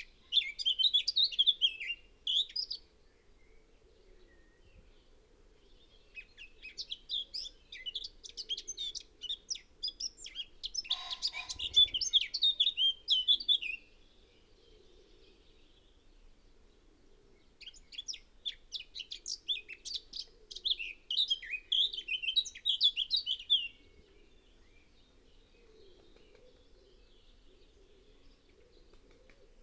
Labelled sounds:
Eurasian Blackcap (Sylvia atricapilla)
- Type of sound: song